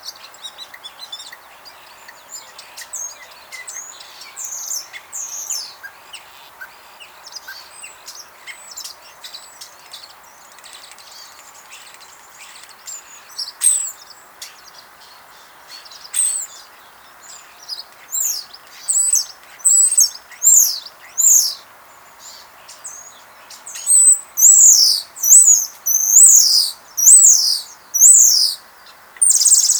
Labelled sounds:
Common Starling (Sturnus vulgaris)